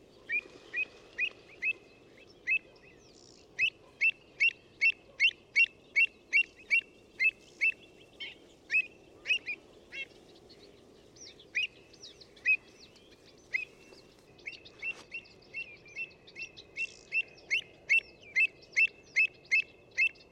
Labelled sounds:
Pied Avocet (Recurvirostra avosetta)
- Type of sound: alarm call